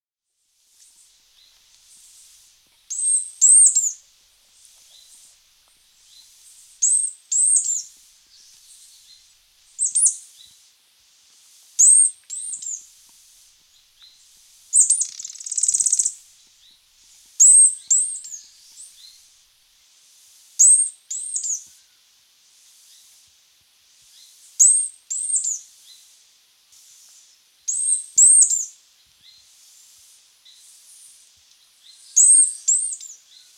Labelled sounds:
Tawny-rumped Tyrannulet (Phyllomyias uropygialis)
- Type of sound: song
- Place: Mindo area, Ecuador
- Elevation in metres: 1250
- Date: 1993-01-02
- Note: ID certainty 100%. (Archiv. tape 8 side A track 3 seq. A)